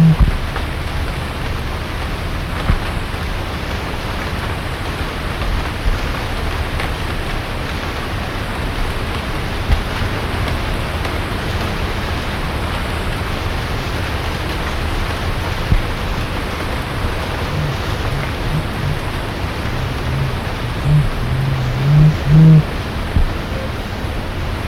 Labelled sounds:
Helmeted Curassow (Pauxi pauxi)
- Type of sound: song